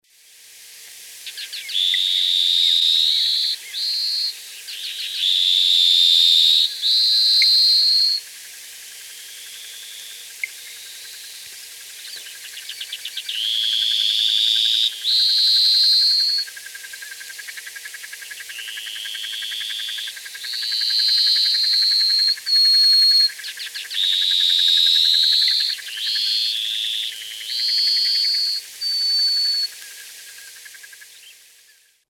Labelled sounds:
Plain-colored Seedeater (Catamenia inornata)
- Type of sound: song
- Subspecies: minor
- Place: Cotopaxi: Hacienda Yanahurco, Ecuador
- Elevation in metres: 3600
- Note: Moore et al. 2013: Bird Sounds of Ecuador DVD Several birds at dawn